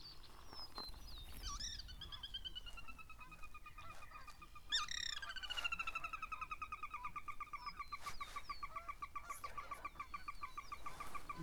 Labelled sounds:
Sora (Porzana carolina)
- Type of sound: call, duet, song
- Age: adult
- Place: Municipality Of Northern Bruce Peninsula (near Miller Lake), Bruce County, Ontario, Canada
- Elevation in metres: 220
- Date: 2023-05-21 09:13